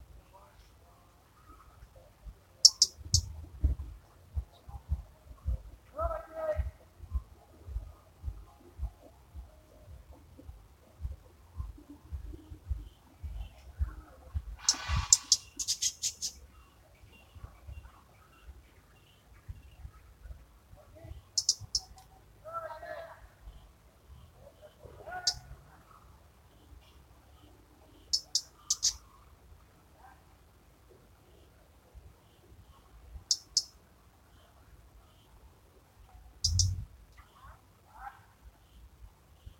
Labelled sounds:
Tickell's Blue Flycatcher (Cyornis tickelliae)
- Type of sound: call
- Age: adult
- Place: Dhanpuri, Panchmahal, Gujarat, India
- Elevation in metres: 120
- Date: 2021-02-20 19:00